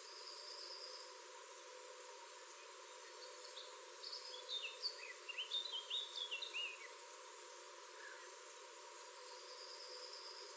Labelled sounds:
Eurasian Blackcap (Sylvia atricapilla)
- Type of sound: song